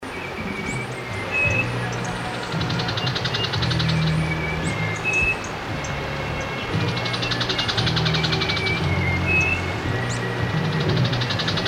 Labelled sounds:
Buff-browed Foliage-gleaner (Syndactyla rufosuperciliata)
- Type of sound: call, song
- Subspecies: cabanisi
- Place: Zamora-Chinchipe: Chinapinza, Ecuador
- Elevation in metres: 1850
- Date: 2003-01-02 17:30